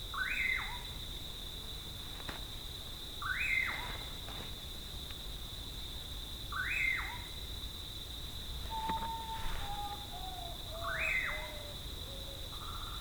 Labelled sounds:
Common Potoo (Nyctibius griseus)
- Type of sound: song